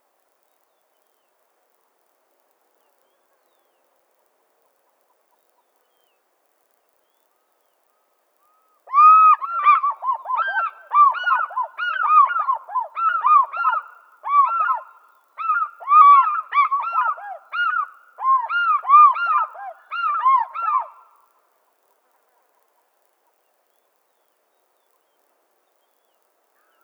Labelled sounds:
African Fish Eagle (Haliaeetus vocifer)
- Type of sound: duet